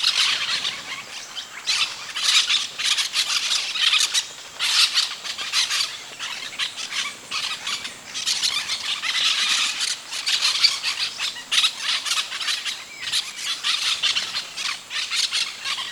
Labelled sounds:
Brown-throated Parakeet (Eupsittula pertinax)
- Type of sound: song